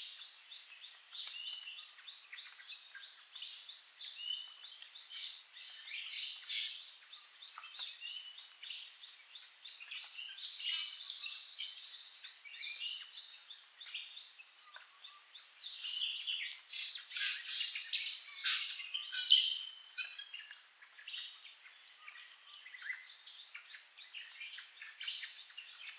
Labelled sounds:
Hair-crested Drongo (Dicrurus hottentottus)
- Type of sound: call